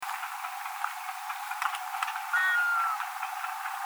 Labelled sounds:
Red-naped Ibis (Pseudibis papillosa)
- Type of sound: call
- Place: 47km west of Bhuj, Kutch, Gujarat, India
- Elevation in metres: 180
- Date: 2013-01-29 08:35
- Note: Single call as it took a short flight. Feeding in a roadside pool - the locality is approximate